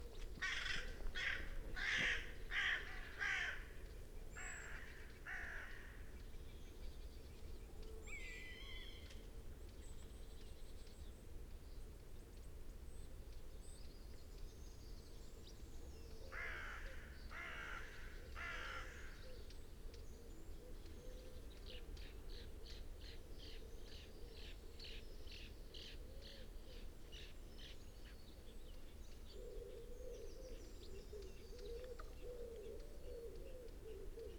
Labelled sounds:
Common Buzzard (Buteo buteo)
- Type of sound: call, flight call
- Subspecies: buteo
- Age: juvenile
- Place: Ryedale District (near West Lutton), North Yorkshire, England, United Kingdom
- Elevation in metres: 100
- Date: 2021-07-27 07:22
- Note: Buzzard call ... not edited ... background noise ... chased by crows